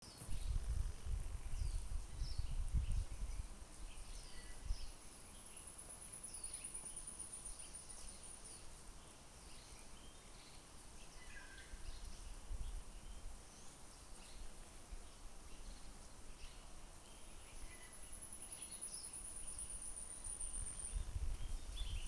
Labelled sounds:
Asian Stubtail (Urosphena squameiceps)
- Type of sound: song
- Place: Fuzhou, Fujian, China
- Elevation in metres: 180
- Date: 2023-01-19 13:36